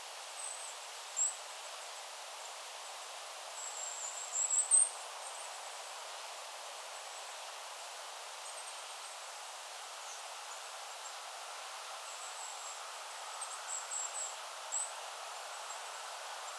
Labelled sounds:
Goldcrest (Regulus regulus)